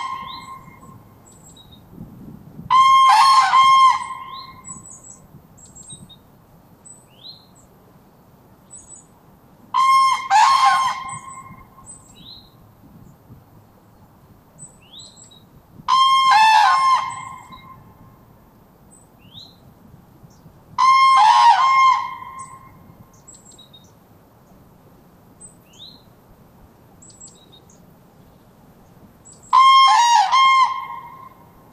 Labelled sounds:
Common Crane (Grus grus)
- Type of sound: call